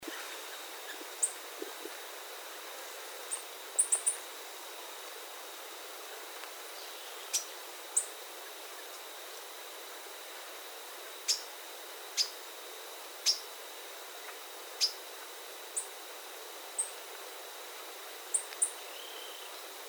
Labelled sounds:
Silver-beaked Tanager (Ramphocelus carbo)
- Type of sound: call
- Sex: male
- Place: Puerto Lopez, Meta, Colombia
- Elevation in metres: 170
- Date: 2013-03-06 10:00